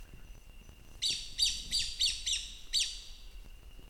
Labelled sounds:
African Pied Hornbill (Lophoceros fasciatus)
- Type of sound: call
- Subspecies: semifasciatus
- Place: New Debiso, Bia, Western Region, Ghana
- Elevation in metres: 200
- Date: 2001-01-22 11:30